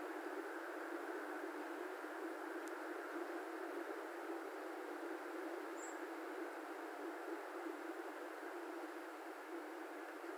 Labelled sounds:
Common Blackbird (Turdus merula)